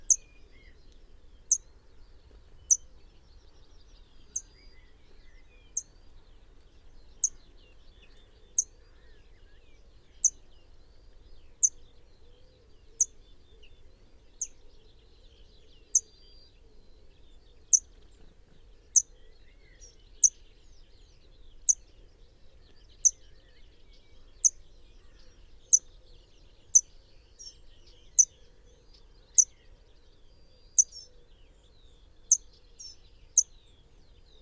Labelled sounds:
Yellowhammer (Emberiza citrinella)
- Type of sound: call
- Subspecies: citrinella
- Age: adult
- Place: Ryedale District (near Weaverthorpe), North Yorkshire, England, United Kingdom
- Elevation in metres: 90
- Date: 2020-06-24 07:03
- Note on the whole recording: Yellowhammer call ... not sure at all ... dpa 4060s in parabolic to MixPre3 ... not edited ... background noise ... blackcap ..? song thrush ..?